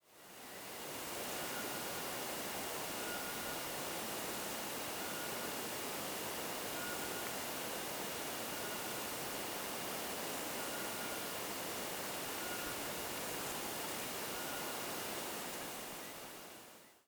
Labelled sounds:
Eurasian Pygmy Owl (Glaucidium passerinum)
- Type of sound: song
- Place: Sipoonkorpi, Sipoo, Uusimaa, Finland
- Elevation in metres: 30
- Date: 2017-03-11 06:30
- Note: Singing a little bit too far away